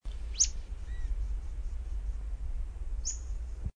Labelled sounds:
Olivaceous Woodcreeper (Sittasomus griseicapillus)
- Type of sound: call
- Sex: female, male
- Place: Reserva Guaraní, Misiones, -26.55, -54.13, Argentina
- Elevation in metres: 460
- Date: 2005-03-31 11:00
- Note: Two calls of a woodcreeper of unknown sex. It was following a mixed flock